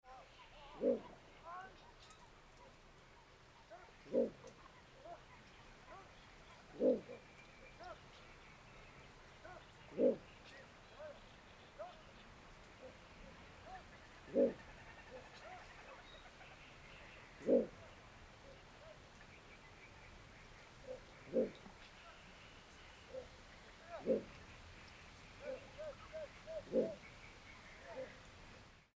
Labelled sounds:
Little Bittern (Ixobrychus minutus)
- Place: Sultan Marshes, Kayseri, Turkey
- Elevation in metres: 1100
- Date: 2022-06-07 17:30